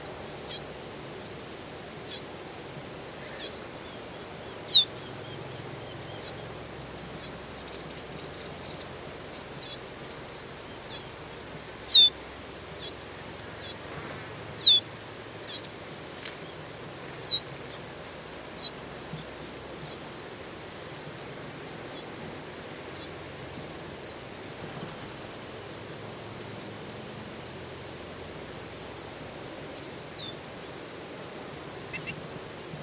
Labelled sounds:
Lesser Goldfinch (Spinus psaltria)
- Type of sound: call
- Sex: male
- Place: San Dimas Canyon, San Gabriel Mountains, Los Angeles County, California, United States
- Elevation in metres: 440
- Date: 2019-08-11 12:14
- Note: Recorded at a range of about five meters using an Olympus LS-10S, Sennheiser ME62, and a Telinga 22 inch parabola hand-held. Habitat: canyon with chaparral. Near a riparian corridor